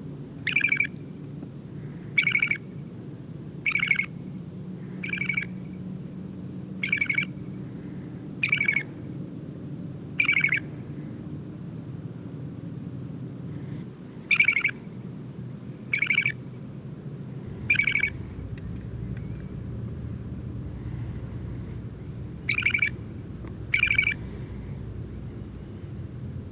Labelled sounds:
Loggerhead Shrike (Lanius ludovicianus)
- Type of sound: song